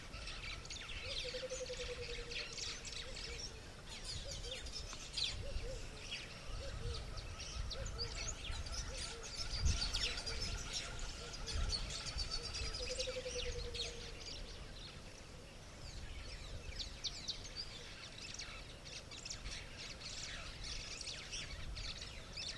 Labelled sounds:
White-browed Coucal (Centropus superciliosus)
- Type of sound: call
- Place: Buffalo Springs and Samburu Reserves, Isiolo, Kenya
- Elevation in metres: 850
- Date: 2015-04-05 07:30